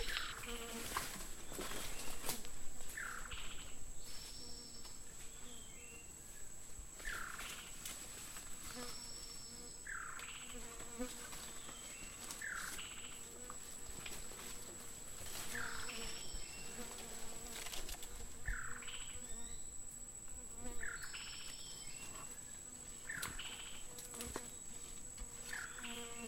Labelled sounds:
Black-throated Trogon (Trogon rufus)
- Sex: male
- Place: Bajo Calima, Valle del Cuaca, Colombia
- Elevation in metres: 70
- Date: 2013-11-13 10:00